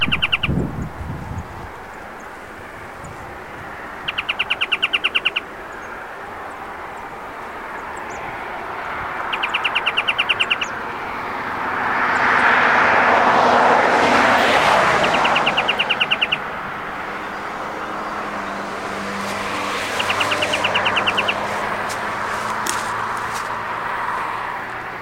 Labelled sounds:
Ochre-flanked Tapaculo (Eugralla paradoxa)
- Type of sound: song
- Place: Villa Alegre, Linares, Maule, Chile
- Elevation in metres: 120
- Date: 2015-03-12 10:19
- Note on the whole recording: Recorded adjacent to a major highway. Road noise is audible in the recording. The bird approached within about 2 meters of us but the brush was so thick that we couldn't see it. The site was at the edge of a small patch of native forest in an area otherwise dominated by agricultural fields. Equipment: Olympus LS-10 and a Sennheiser MKE-400 short shotgun microphone. Modifications to the file: cropped